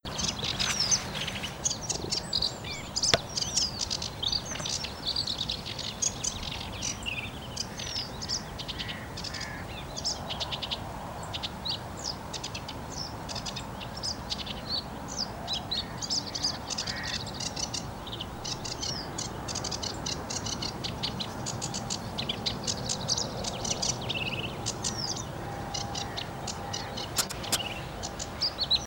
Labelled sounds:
Sedge Warbler (Acrocephalus schoenobaenus)
- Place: Osterholz (near Ritterhude), Niedersachsen, Germany
- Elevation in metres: 0
- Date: 2020-06-12 09:30